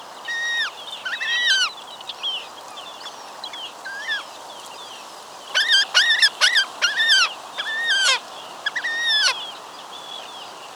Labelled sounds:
Horned Grebe (Podiceps auritus)
- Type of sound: call, grunt
- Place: Northeastern Region, Iceland
- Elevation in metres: 40
- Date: 2018-07-27 06:00